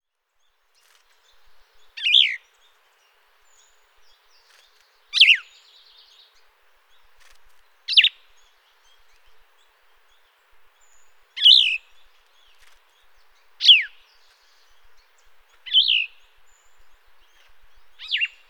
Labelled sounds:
Plumbeous Vireo (Vireo plumbeus)
- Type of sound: song
- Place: Rustler Park, Chiricahua Mountains, Cochise County, Arizona, United States
- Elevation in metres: 2570
- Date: 2008-07-14 07:45